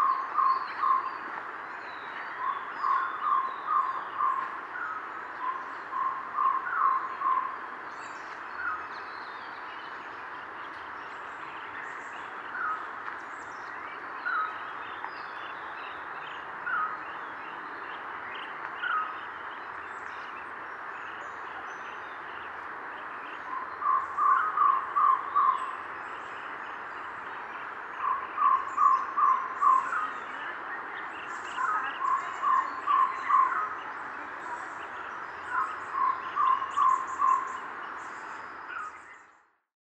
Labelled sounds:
Chestnut-backed Owlet (Glaucidium castanotum)
- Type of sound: song